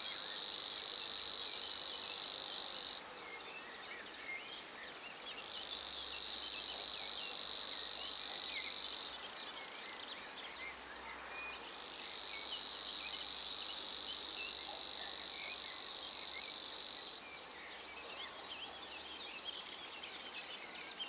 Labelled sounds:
Savi's Warbler (Locustella luscinioides)